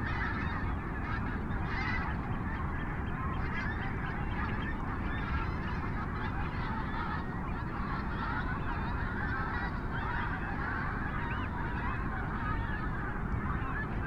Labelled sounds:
Pink-footed Goose (Anser brachyrhynchus)